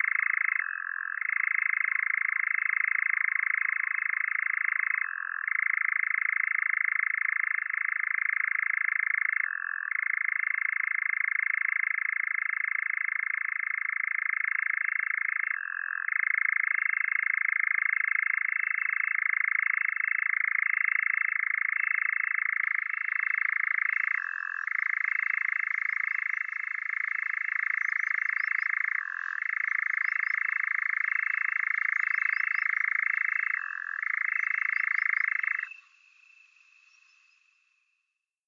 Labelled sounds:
European Nightjar (Caprimulgus europaeus)
- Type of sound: song